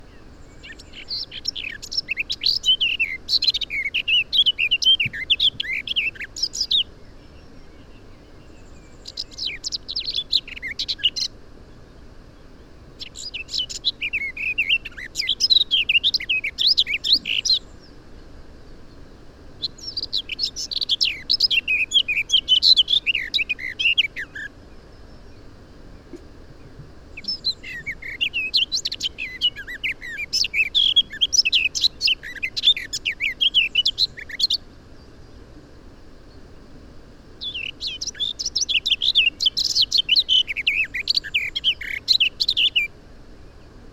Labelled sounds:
Garden Warbler (Sylvia borin)
- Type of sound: song
- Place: Gavarnie, Hautes-Pyrénées, Languedoc-Roussillon Midi-Pyrénées, France
- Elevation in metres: 1500
- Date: 2016-06-07 08:30
- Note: Recorded with Tascam DR05 and amplified parabole Wildtronics, mono model - Nomalized with Audacity. Habitat : in the middle of two littles trees in an open bushes land. During a training in ornithology in Pyrenean mountains. Bird seen